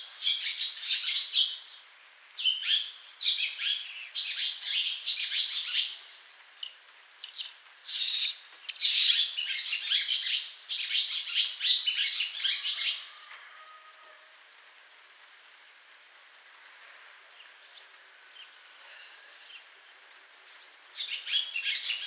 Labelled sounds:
Barn Swallow (Hirundo rustica)
- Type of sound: song